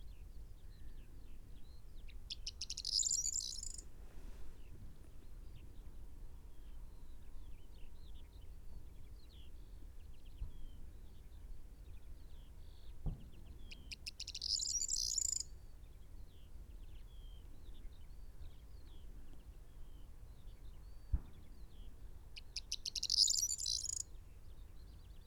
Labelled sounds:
Corn Bunting (Emberiza calandra)
- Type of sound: song
- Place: Ryedale District (near Helperthorpe), North Yorkshire, England, United Kingdom
- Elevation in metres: 90
- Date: 2016-04-23 08:32